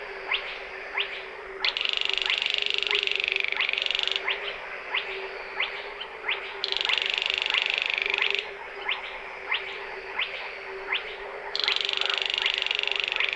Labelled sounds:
Baillon's Crake (Zapornia pusilla)
- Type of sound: song
- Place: Lubelskie Voivodship, Poland
- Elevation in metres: 240
- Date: 2021-05-28 21:30
- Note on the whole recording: meadow with ca. 1m deep water